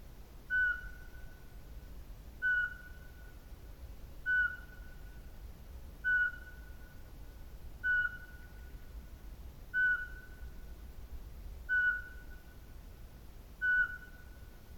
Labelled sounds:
Eurasian Pygmy Owl (Glaucidium passerinum)
- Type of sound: song